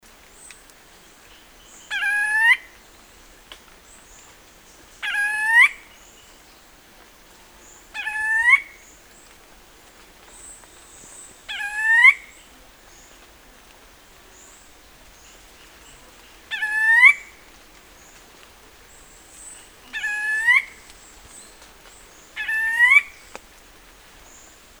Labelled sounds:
Ruddy Foliage-gleaner (Clibanornis rubiginosus)
- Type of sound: call
- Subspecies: fumosus
- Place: Cerro Vistamares, Chagres NP, Panama
- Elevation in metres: 800
- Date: 2016-05-29 10:30
- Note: Same bird as XC320705 but recorded at much closer range (about 3 m distance)